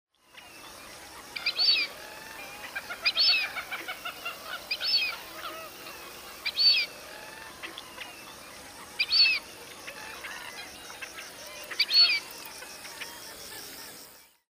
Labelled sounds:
Fulvous Whistling Duck (Dendrocygna bicolor)
- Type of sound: flight call
- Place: Lake Apopka Wildlife Drive, Orange County, Florida, United States
- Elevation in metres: 20
- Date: 2017-08-05 08:36